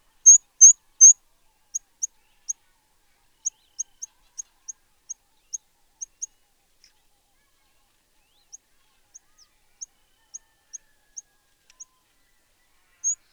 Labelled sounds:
Sennar Penduline Tit (Anthoscopus punctifrons)
- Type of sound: call